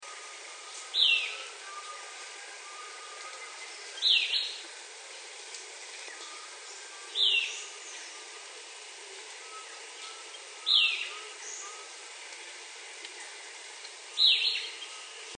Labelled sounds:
Euler's Flycatcher (Lathrotriccus euleri)
- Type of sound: song
- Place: Centro de Pesquisa Canguçu, Pium, Tocantins, Brazil
- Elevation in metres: 180
- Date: 2010-09-07 07:00